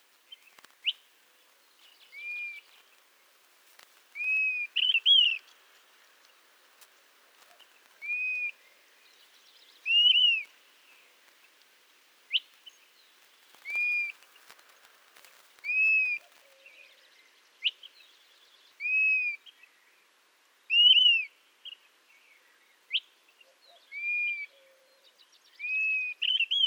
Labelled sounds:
Dusky-capped Flycatcher (Myiarchus tuberculifer)
- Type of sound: dawn song